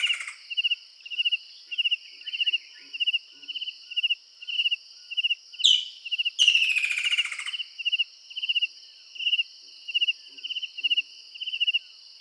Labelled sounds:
Woodland Kingfisher (Halcyon senegalensis)
- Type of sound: call